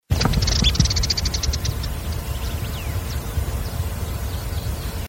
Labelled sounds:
Rothschild's Swift (Cypseloides rothschildi)
- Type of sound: calls in flight
- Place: Catamarca: between Las Juntas and La Silleta, Argentina
- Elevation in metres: 2000
- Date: 2022-11-23 19:00
- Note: Calls as two birds came close to each other in a loose flock of 15